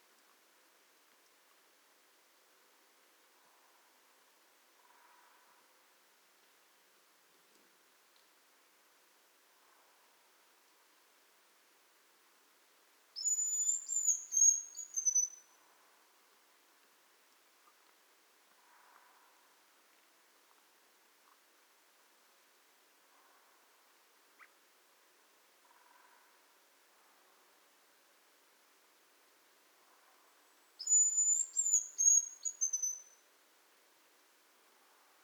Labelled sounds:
Hazel Grouse (Tetrastes bonasia)